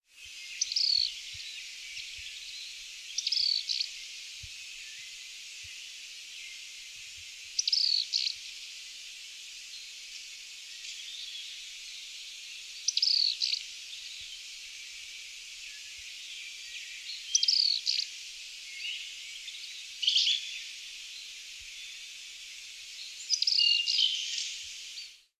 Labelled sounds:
Yellow-billed Tit-Tyrant (Anairetes flavirostris)
- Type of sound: dawn song
- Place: Huaylas, Ancash, Peru
- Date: 2008-07-26 06:00
- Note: ID certainty 100%. (Archiv. tape 532 side A track 97 seq. A)